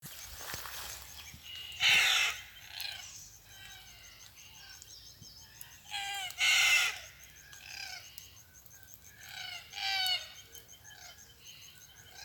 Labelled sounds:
Red-tailed Black Cockatoo (Calyptorhynchus banksii)
- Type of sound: call
- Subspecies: banksii
- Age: adult
- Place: Lee Point, Darwin Municipality, Northern Territory, Australia
- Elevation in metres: 10
- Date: 2021-07-22 09:21
- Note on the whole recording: calls from feeding flock